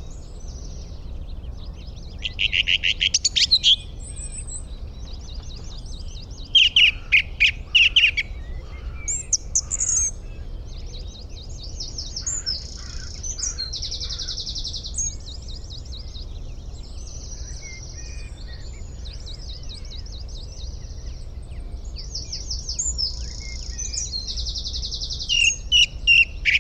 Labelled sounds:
Song Thrush (Turdus philomelos)
- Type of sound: song